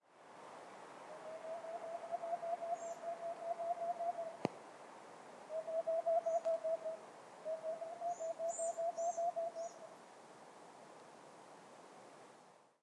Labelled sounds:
Boreal Owl (Aegolius funereus)
- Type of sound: call
- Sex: female, male
- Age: adult
- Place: Stolowe Mts. NP, Kudowa-Zdrój, kłodzki, Województwo dolnośląskie, Poland
- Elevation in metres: 750
- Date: 2019-05-15 1:25
- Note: high female's screech, spruce forest near the stream